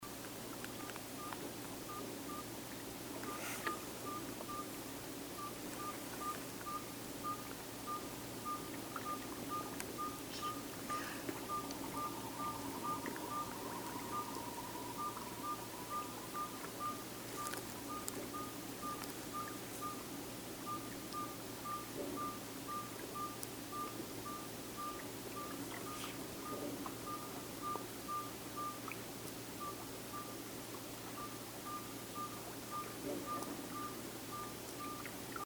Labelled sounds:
Northern Saw-whet Owl (Aegolius acadicus)
- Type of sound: song
- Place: Kwakshua Channel, west end, Calvert Island, B.C., Canada
- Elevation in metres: 0
- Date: 2014-06-09 23:00
- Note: Scoter wings in the background